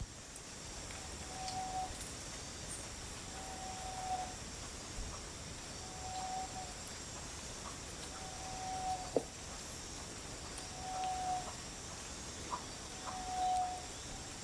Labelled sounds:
Lowland Sooty Boubou (Laniarius leucorhynchus)
- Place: Mipoundi, Lekoko, Haut-Ogooue, Gabon
- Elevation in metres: 600
- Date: 2021-07-12 11:52
- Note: A bird staying close to the ground, perching on low branches and lianas. riparian forest